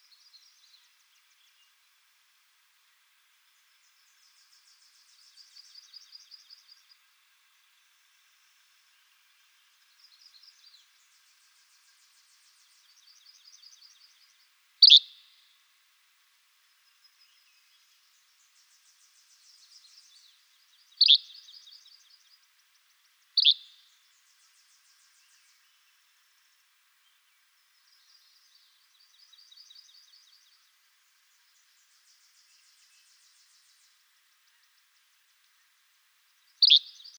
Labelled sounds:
Yellow-bellied Flycatcher (Empidonax flaviventris)
- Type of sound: song